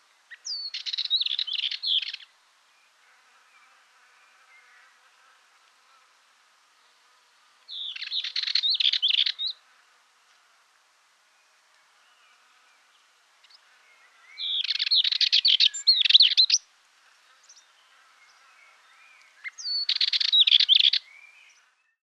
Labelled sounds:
Dartford Warbler (Curruca undata)
- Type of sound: song